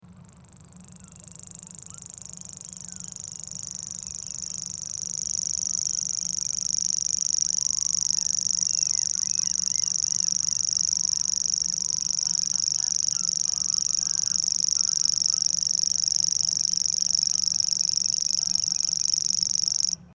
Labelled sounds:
Common Grasshopper Warbler (Locustella naevia)
- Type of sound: song
- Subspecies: naevia
- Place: Stöyle, Sandsöya, Möre og Romsdal, Norway
- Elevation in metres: 20
- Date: 2011-04-27 06:17
- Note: This is a second bird. Just found today! Click on more info to see some pictures of it!